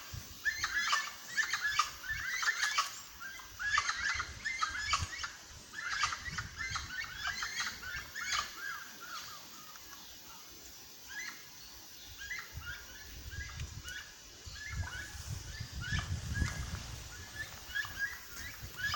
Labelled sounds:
Grey-headed Chachalaca (Ortalis cinereiceps)
- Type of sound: alarm call